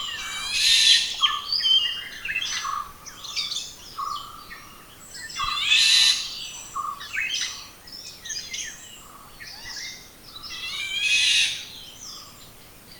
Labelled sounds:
Indian Golden Oriole (Oriolus kundoo)
- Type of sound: call
- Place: Pullengode, Malappuram, Kerala, India
- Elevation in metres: 70
- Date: 2019-03-17 08:22